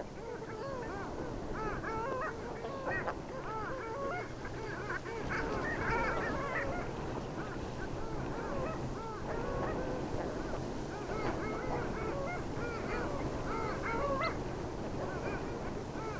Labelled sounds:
King Eider (Somateria spectabilis)
- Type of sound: call